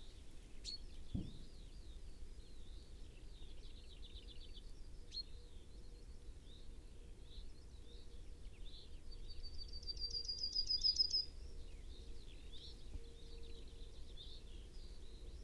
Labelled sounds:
Yellowhammer (Emberiza citrinella)
- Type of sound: song